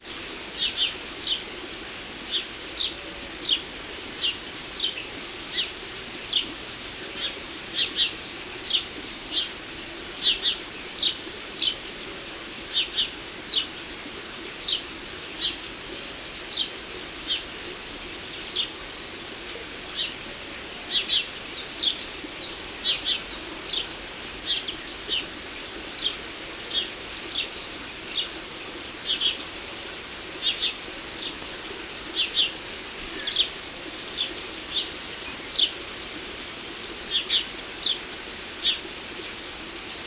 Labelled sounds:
House Sparrow (Passer domesticus)
- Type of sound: song
- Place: Luz de Tavira (near Santa Luzia), Tavira, Faro, Portugal
- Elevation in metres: 10
- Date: 2019-01-11 16:07